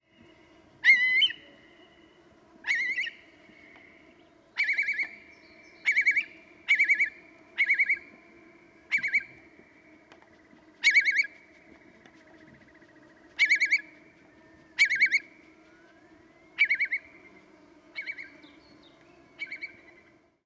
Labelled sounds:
Eurasian Curlew (Numenius arquata)
- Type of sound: alarm call
- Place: Vajträsket, Lycksele Municipality, Västerbottens län, Sweden
- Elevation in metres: 360
- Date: 2019-06-16 21:30